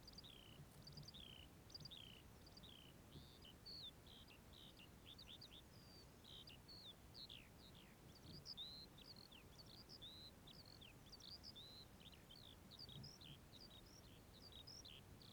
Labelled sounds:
Eurasian Skylark (Alauda arvensis)
- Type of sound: song